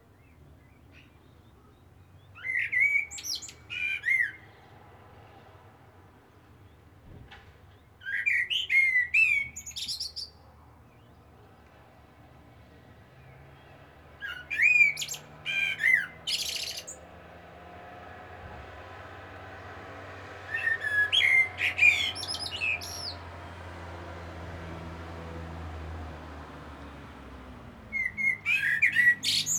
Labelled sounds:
Common Blackbird (Turdus merula)
- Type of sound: song